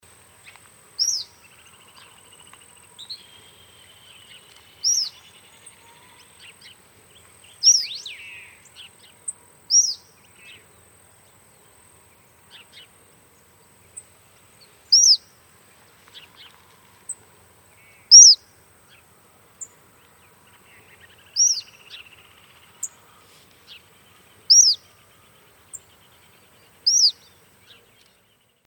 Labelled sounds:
Southern Scrub Flycatcher (Sublegatus modestus)
- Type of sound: call
- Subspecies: modestus
- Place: Brazil Barra do Quaraí, Brazil
- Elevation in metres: 50
- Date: 2004-08-27 11:01